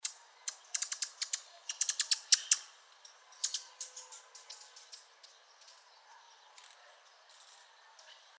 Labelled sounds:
Violet-crowned Hummingbird (Leucolia violiceps)
- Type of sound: call
- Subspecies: ellioti
- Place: Alamos, Sonora, Mexico
- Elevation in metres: 300
- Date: 2018-07-25 13:41
- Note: hard chip series